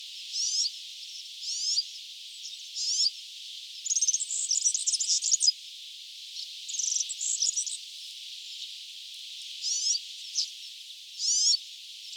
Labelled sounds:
European Serin (Serinus serinus)
- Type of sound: song
- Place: Gedser Odde, Gedser Point, most southern point of Scandinavia, Denmark
- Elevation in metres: 8
- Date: 2011-04-03 06:57
- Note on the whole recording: Main part of the track is song but also calls can be heard. A rare speceis in DK, but the location Gedser is a 'sure' spot for the species